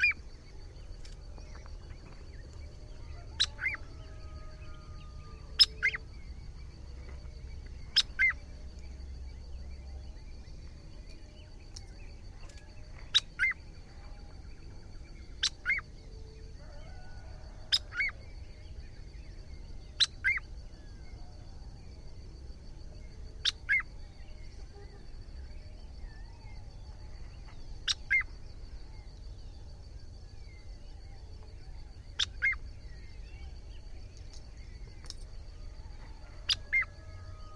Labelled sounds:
Groove-billed Ani (Crotophaga sulcirostris)
- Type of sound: song